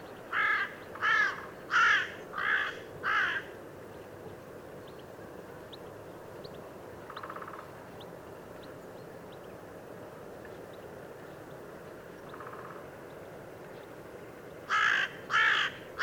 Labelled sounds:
Carrion Crow (Corvus corone)
- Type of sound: call